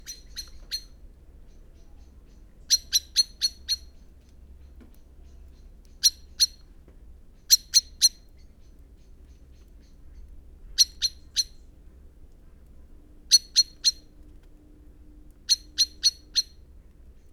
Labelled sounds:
Common Blackbird (Turdus merula)
- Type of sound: alarm call, call
- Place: Caerlaverock WWT, Dumfriesshire, Scotland, United Kingdom
- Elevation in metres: 10
- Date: 2022-02-02 07:25